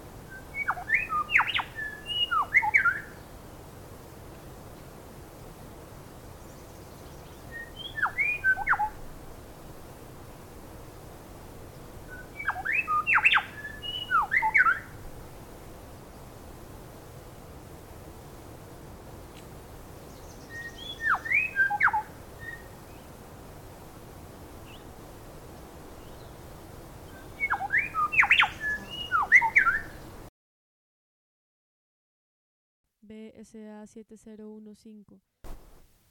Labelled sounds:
Whiskered Wren (Pheugopedius mystacalis)